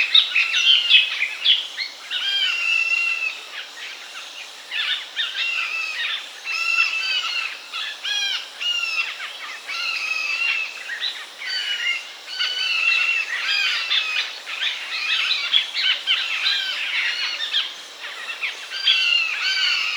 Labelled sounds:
Black Bulbul (Hypsipetes leucocephalus)
- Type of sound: call